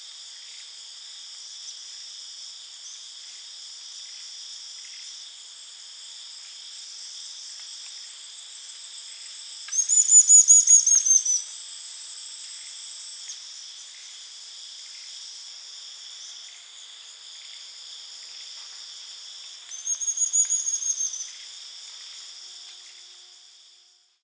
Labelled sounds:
Rio Madeira Stipplethroat (Epinecrophylla amazonica)
- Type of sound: song